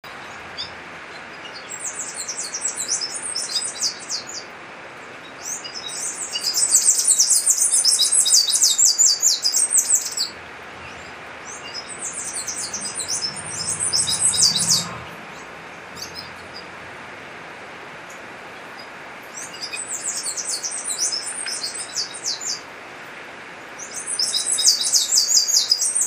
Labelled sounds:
Palm Tanager (Thraupis palmarum)
- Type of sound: song
- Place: Ipojuca, Pernambuco, Brazil
- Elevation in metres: 10
- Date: 2018-02-18 13:56